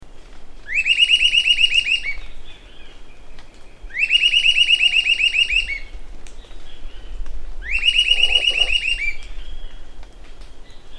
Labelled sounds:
Grey-hooded Attila (Attila rufus)
- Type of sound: alarm call
- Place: Reserva Ecológica de Guapi Açu (REGUA), RJ, Brazil
- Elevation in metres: 30
- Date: 2014-08-06 06:30
- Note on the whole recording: Alarm calls from bird along Brown Trail north of main wetlands